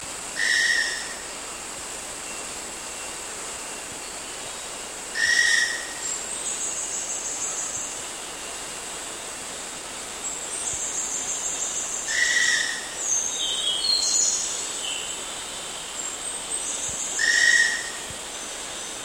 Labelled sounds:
Ratchet-tailed Treepie (Temnurus temnurus)
- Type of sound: call
- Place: Cuc Phuong NP, Vietnam
- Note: Previously published on AVoCet as AV5659. Certainty: 100%. ID determined by: not specifically indicated; recordist normally sees birds recorded and indicates if any question; matches XC 19338. GPS: xeno-canto. Recorded May 26-31, 1994